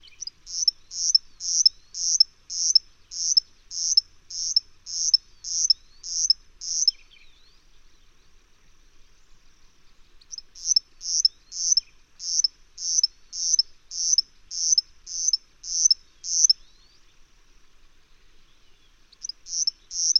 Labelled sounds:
Russet Bush Warbler (Locustella mandelli)
- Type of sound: song
- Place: Sa Pả (near Thành phố Lào Cai), Sa Pa, Lào Cai, Vietnam
- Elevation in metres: 1700
- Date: 1999-05-20 06:00